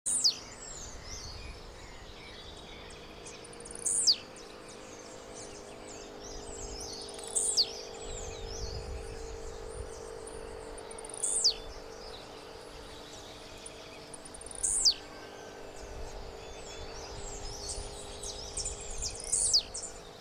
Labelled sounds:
Blue-black Grassquit (Volatinia jacarina)
- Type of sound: song
- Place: Foz do Iguaçu, Foz do Iguaçu, Paraná, Brazil
- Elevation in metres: 180
- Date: 2020-10-05 06:26